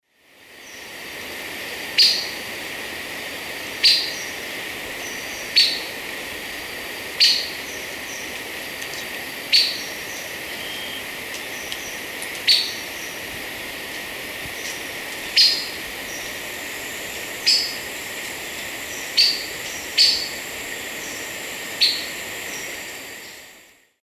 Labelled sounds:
Chestnut-crowned Gnateater (Conopophaga castaneiceps)
- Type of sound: call, calls
- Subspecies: castaneiceps
- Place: Napo: km 11.6 Narupa-Loreto road, Ecuador
- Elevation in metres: 1200